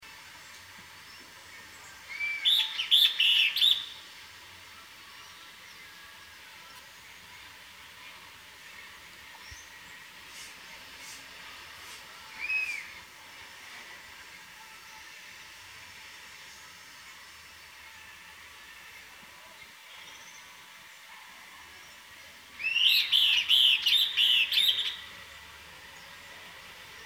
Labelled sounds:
Yellow-bellied Elaenia (Elaenia flavogaster)
- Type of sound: call, song
- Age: adult
- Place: Fusagasugá, Cundinamarca, Barrio Manila, Colombia
- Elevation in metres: 1700
- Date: 2020-12-31 15:52